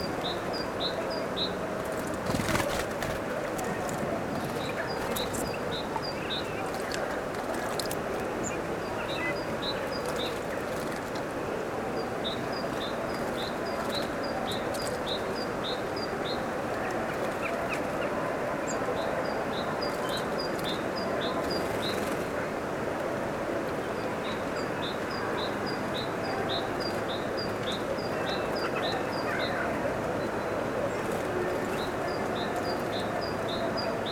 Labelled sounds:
Great Tit (Parus major)
- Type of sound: song